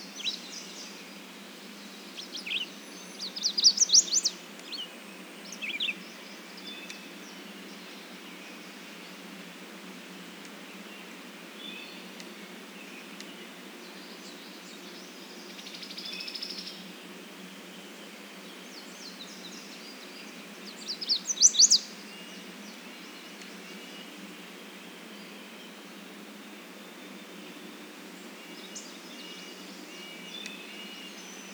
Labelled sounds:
Chestnut-sided Warbler (Setophaga pensylvanica)
- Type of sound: song